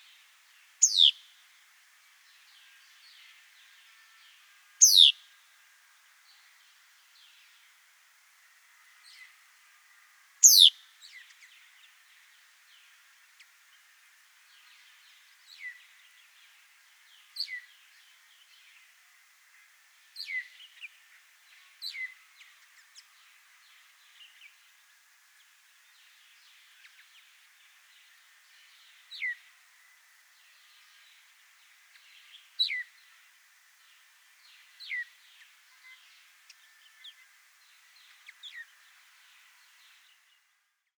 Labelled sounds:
White-browed Laughingthrush (Pterorhinus sannio)
- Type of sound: call